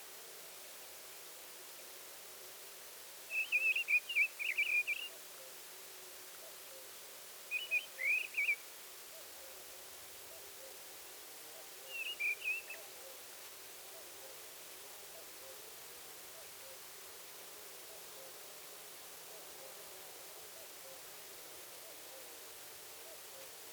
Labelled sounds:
Mistle Thrush (Turdus viscivorus)